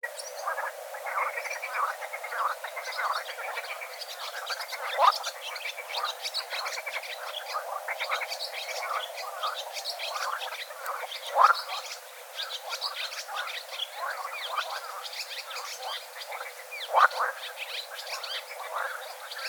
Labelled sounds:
Barn Swallow (Hirundo rustica)
- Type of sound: call, flight call, song
- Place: Kazaly District, Kyzylorda Province, Kazakhstan
- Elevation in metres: 90
- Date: 2014-05-16 04:30